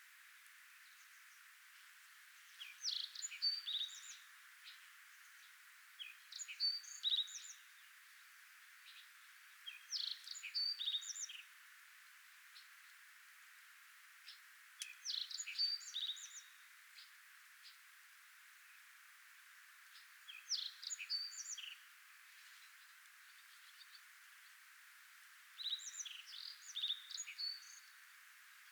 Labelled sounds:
Black-faced Bunting (Emberiza spodocephala)
- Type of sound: song